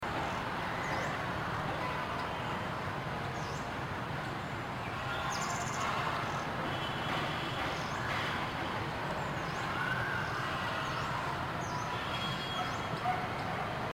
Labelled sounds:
Taiga Flycatcher (Ficedula albicilla)
- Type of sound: call
- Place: 14, 45 (near Hanoi), Ba Đình, Hà Nội, Vietnam
- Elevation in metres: 20
- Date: 2016-01-20 11:30
- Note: Birds calling from a tree between a busy road and a lake